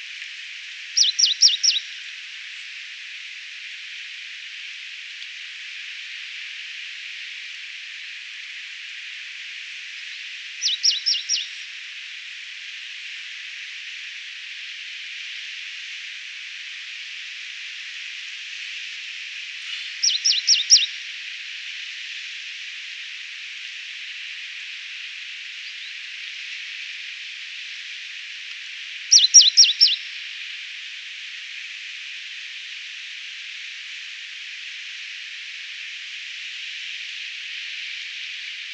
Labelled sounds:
Dusky Warbler (Phylloscopus fuscatus)
- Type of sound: song